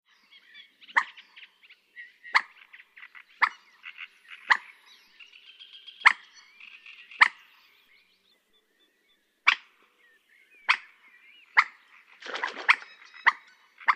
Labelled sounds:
Common Moorhen (Gallinula chloropus)
- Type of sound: song
- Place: Ryholm, Västergötland, Sweden
- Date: 2008-05-19